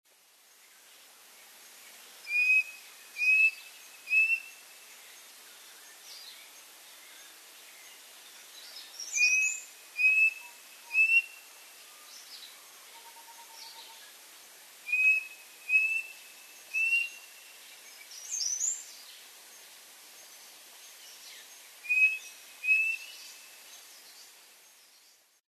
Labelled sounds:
Striped Cuckoo (Tapera naevia)
- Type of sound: song
- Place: Montibelli, Nicaragua
- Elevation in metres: 600
- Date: 2006-07-02 07:00